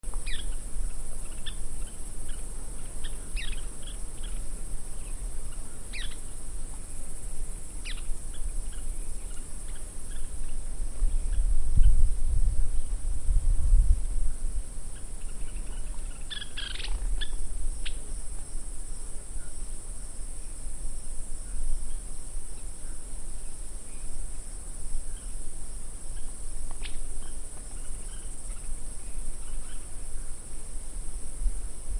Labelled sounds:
Belted Flycatcher (Xenotriccus callizonus)
- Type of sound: song
- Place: El Sumidero, km 14.5 Tuxtla Gutierrez, Chiapas, Mexico
- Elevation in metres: 1280
- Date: 2007-06-19 12:00